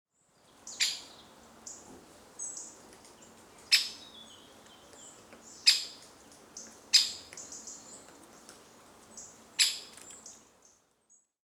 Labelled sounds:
Great Spotted Woodpecker (Dendrocopos major)
- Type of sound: call
- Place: L'âne qui vole (near Cordes-sur-Ciel), Tarn, Occitanie, France
- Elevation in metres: 180
- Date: 2022-10-28 16:15